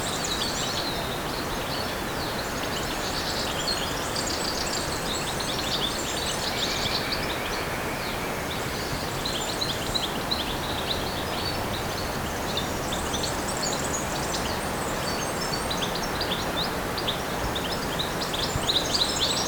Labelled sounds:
European Goldfinch (Carduelis carduelis)
- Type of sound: song
- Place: Vila Nova de Cacela (near Tavira), Vila Real de Santo António, Faro, Portugal
- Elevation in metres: 0
- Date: 2019-03-11 18:07